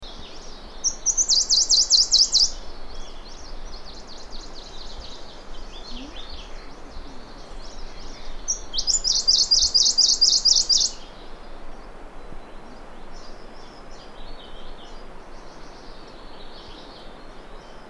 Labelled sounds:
Claudia's Leaf Warbler (Phylloscopus claudiae)
- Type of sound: song
- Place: Below Long Lake, Jiuzhaigou National Park, Sichuan, China
- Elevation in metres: 2500
- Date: 2012-05-27 16:00
- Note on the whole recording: Probably the same bird as XC111051. Logged-over mixed deciduous forest with scattered pines